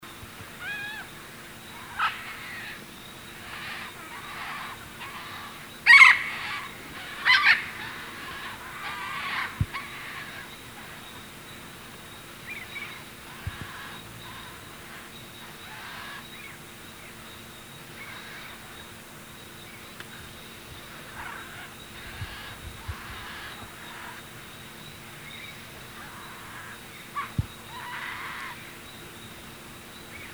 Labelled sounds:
Yellow-eared Parrot (Ognorhynchus icterotis)
- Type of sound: call, calls of female during copulation, also a few male calls
- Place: Tolima: 3 km W Roncesvalles, Colombia
- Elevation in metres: 2800
- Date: 2001-03-07 16:30